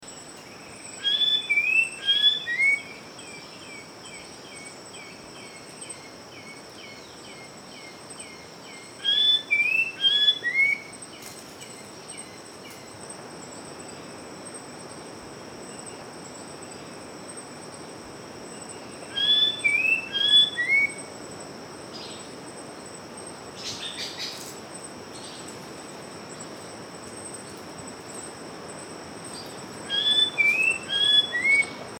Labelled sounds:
Long-tailed Fantail (Rhipidura opistherythra)
- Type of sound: song
- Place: Tanimbar Islands: Site 1 Yamdena, Maluku, Indonesia
- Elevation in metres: 40
- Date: 2012-08-18 16:25